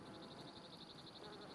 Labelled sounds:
Cirl Bunting (Emberiza cirlus)
- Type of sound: song
- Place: Saint-Martin-la-Garenne, Yvelines, Île-de-France, France
- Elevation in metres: 90
- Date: 2018-06-16 08:00